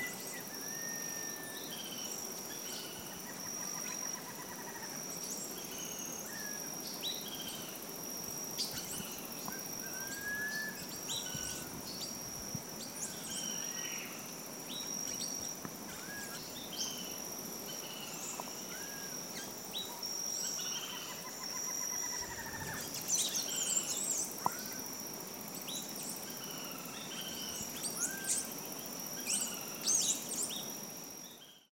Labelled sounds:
Dark-breasted Spinetail (Synallaxis albigularis)
- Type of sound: song